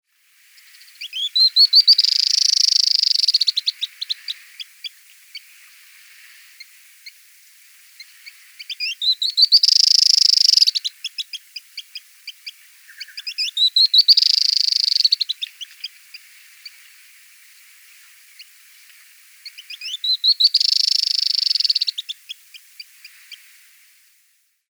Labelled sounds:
Dark-bellied Cinclodes (Cinclodes patagonicus)
- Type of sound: song
- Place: PN Lago Puelo, Chubut, Argentina